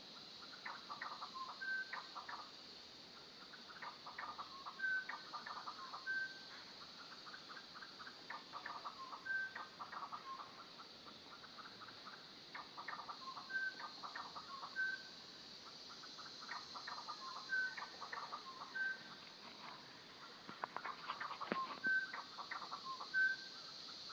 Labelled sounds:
Song Wren (Cyphorhinus phaeocephalus)
- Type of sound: call, song, contact call
- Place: Pipeline Road, Panama
- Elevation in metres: 70
- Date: 2014-01-12 06:00